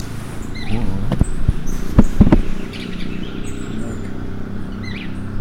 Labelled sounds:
Rufous-tailed Flycatcher (Myiarchus validus)
- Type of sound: call, song
- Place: Padhouse, Mulleth Hall, Portland Parish, Jamaica
- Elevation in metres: 1000
- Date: 2013-01-25 08:40